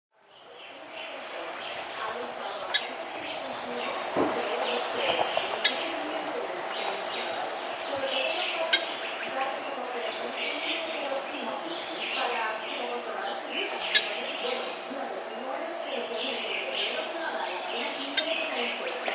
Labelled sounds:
Puerto Rican Oriole (Icterus portoricensis)
- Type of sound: call
- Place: Puerto Rico, Maricao SF, United States
- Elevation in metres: 850
- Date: 2008-04-05